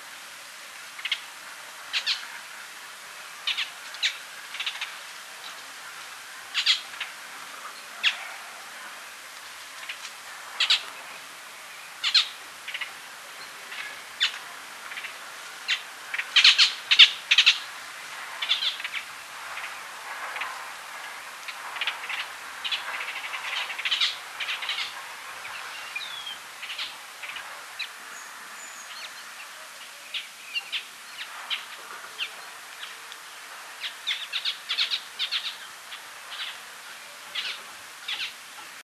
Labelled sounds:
Austral Blackbird (Curaeus curaeus)
- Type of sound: call